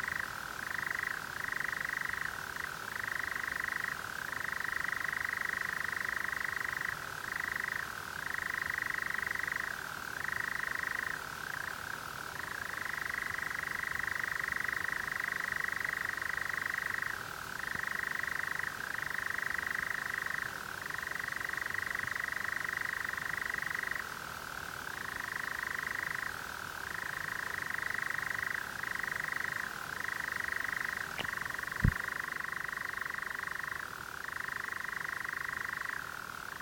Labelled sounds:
European Nightjar (Caprimulgus europaeus)
- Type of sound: song